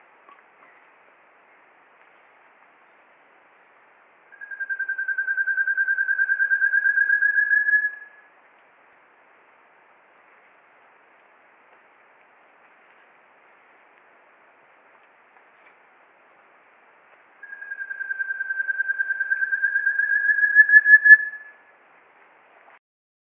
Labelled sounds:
Black-headed Antthrush (Formicarius nigricapillus)
- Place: Localidad La Delicia--Guayabillas road, Pichincha, Ecuador
- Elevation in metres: 800
- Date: 2021-09-15 16:35